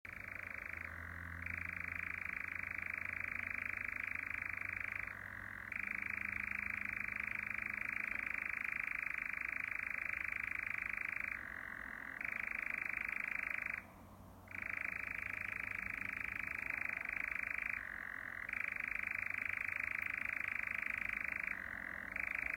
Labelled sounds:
European Nightjar (Caprimulgus europaeus)
- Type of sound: call, song
- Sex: male
- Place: Horsham District (near Southwater), West Sussex, England, United Kingdom
- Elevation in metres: 20
- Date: 2018-06-14 22:30
- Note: No modification to the recording other than separating the audio from a video taken on my mobile phone. Wooded heathland habitat The male bird was churring, wing clapping and flying around it's territory. Precise location undisclosed due to the sensitive nature of the species